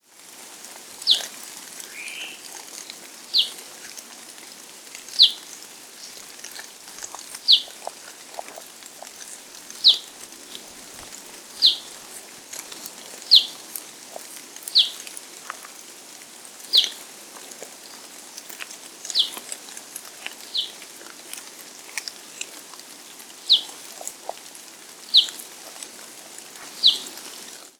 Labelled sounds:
Akiapolaau (Hemignathus wilsoni)
- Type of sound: Call
- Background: Omao (Myadestes obscurus)
- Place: Pu'u O'o trail, E slope Mauna Kea, Hawai'i (Big Is), HA, United States
- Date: 2011-11-09 15:49
- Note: Probably from a begging juvenile. Rain audible